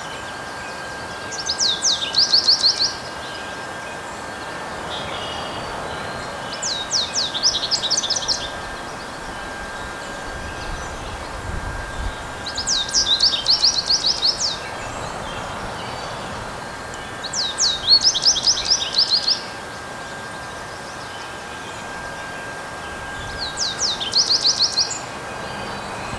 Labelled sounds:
American Goldfinch (Spinus tristis)
- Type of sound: song